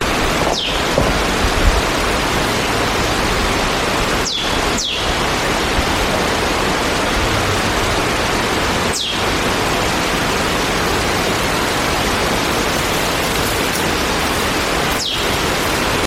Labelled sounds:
White-faced Starling (Sturnornis albofrontatus)
- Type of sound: call
- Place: Kitulgala Kelani Forest reserve, Sri Lanka
- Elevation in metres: 160
- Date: 2021-02-22 12:00